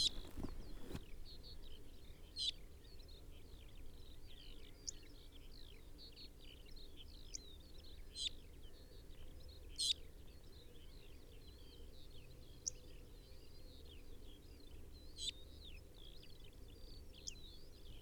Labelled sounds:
Corn Bunting (Emberiza calandra)
- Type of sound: call
- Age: adult
- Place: Ryedale District, (near West Lutton), North Yorkshire, England, United Kingdom
- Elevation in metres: 90
- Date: 2019-06-23 07:06
- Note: Corn bunting call ... not filtered ... parabolic ... background noise